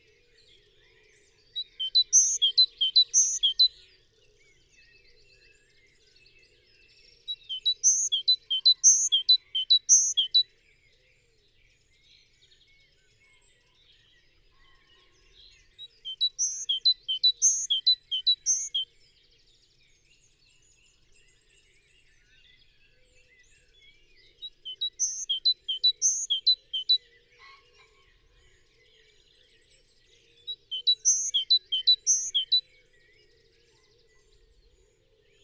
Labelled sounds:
Great Tit (Parus major)
- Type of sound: call